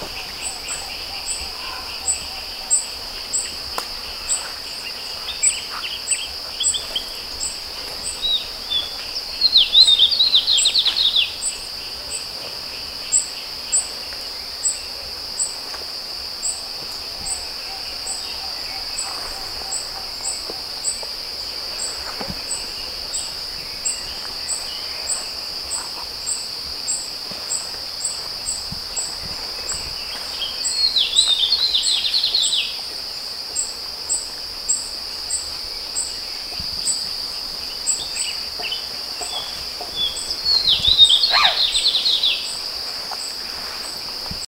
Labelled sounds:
Black-capped Woodland Warbler (Phylloscopus herberti)